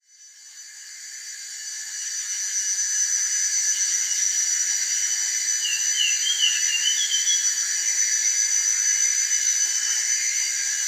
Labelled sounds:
Pale Blue Flycatcher (Cyornis unicolor)
- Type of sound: song, subsong
- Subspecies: unicolor
- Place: Johor, Panti Forest Reserve, Bunker Trail, Malaysia
- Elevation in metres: 10
- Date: 2024-03-16 10:30